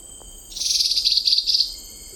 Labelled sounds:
Great Iora (Aegithina lafresnayei)
- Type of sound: song
- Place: Mersing District (near Kahang), Johor, Malaysia
- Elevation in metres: 60
- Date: 2022-05-25 10:58